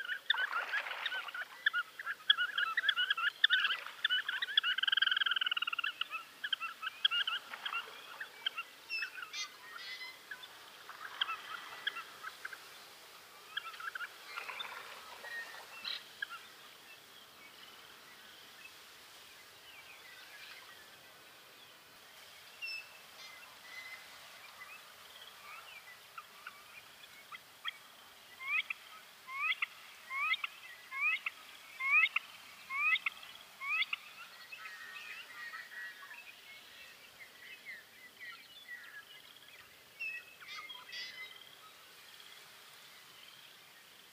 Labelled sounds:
Black-necked Grebe (Podiceps nigricollis)
- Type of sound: call